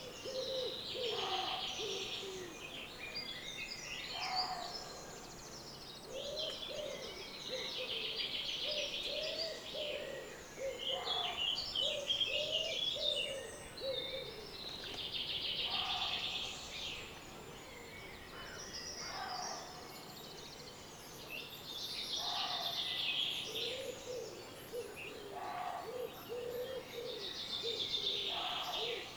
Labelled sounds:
Stock Dove (Columba oenas)
- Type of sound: song